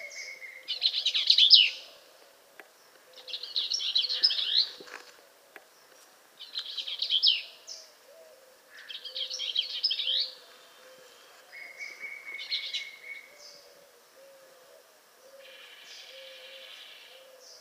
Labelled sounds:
Bell's Vireo (Vireo bellii)
- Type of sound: song